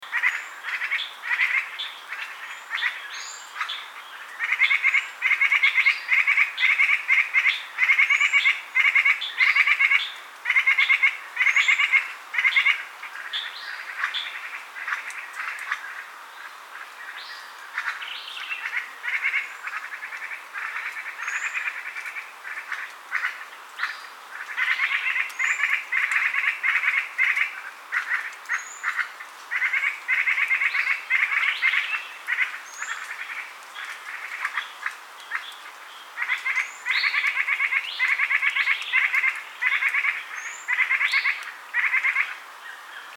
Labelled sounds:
Terrestrial Brownbul (Phyllastrephus terrestris)
- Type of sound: call
- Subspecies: terrestris
- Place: Rugbos picnic site, Kou-Kamma, Western District, Eastern Cape, South Africa
- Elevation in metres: 240
- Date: 2019-11-15 08:29